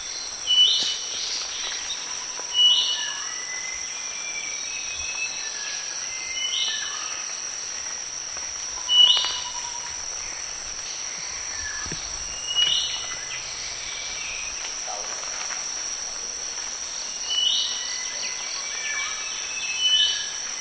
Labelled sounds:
Ferruginous Babbler (Pellorneum bicolor)
- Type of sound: song
- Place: Taman Negara, Sungai Relau, Merapoh, Pahang, Malaysia
- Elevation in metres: 180
- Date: 2013-09-08 09:00